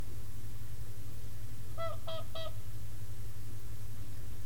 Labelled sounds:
Whooper Swan (Cygnus cygnus)
- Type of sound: flight call, nocturnal flight call
- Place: Bempton, East Riding of Yorkshire, England, United Kingdom
- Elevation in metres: 70
- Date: 2023-10-12 02:00